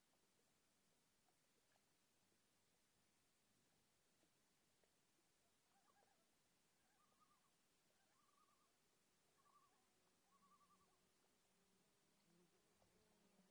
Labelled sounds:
Common Loon (Gavia immer)